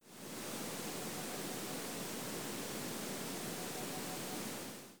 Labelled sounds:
Boreal Owl (Aegolius funereus)
- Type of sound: song
- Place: Sainte-Colombe-sur-Guette, Aude, Occitanie, France
- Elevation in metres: 1400
- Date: 2021-02-20 21:40